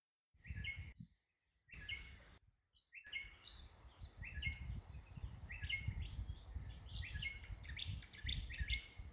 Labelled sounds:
Striated Pardalote (Pardalotus striatus)
- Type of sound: call
- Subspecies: substriatus
- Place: Yanchep, City of Wanneroo, Western Australia, Australia
- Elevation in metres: 40
- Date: 2020-08-23 12:00
- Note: Recording not modified significantly, apart from some background noise reduction. Clear weather and sunny, very minimal cloud weather. Bird high up in trees, not seen but familiar with the call